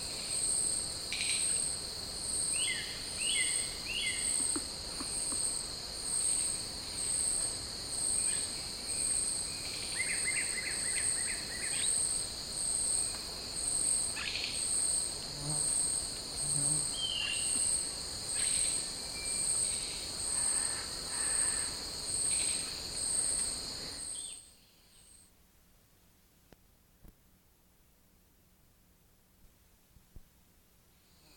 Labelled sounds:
Lawrence's Thrush (Turdus lawrencii)